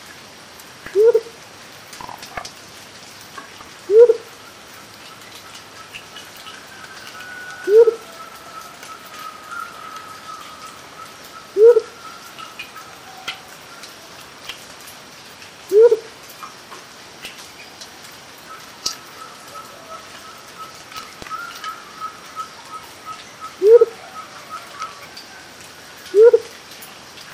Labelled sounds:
Amazonian Motmot (Momotus momota)
- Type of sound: call
- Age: adult
- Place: Reserva do Setor Sítio de Recreio Caraíbas-Goiânia, Goiás, Brazil
- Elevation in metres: 750
- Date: 2022-02-22 5:50